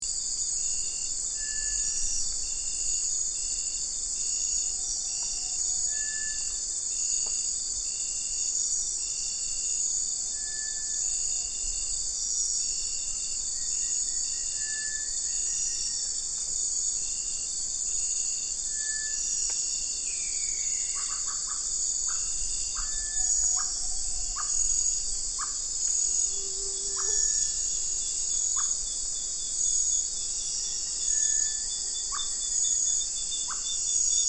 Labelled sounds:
Cinereous Tinamou (Crypturellus cinereus)
- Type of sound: song
- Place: Manu Learning Center, Madre de Dios, Peru
- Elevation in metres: 500
- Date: 2011-06-05 17:28
- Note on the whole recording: same session as XC122569